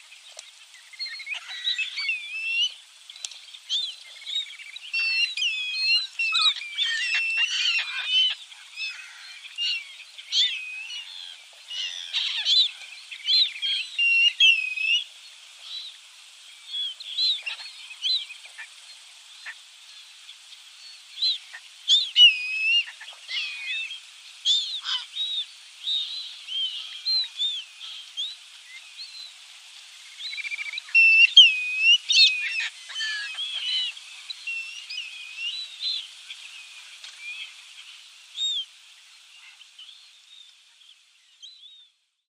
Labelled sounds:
Grey Plover (Pluvialis squatarola)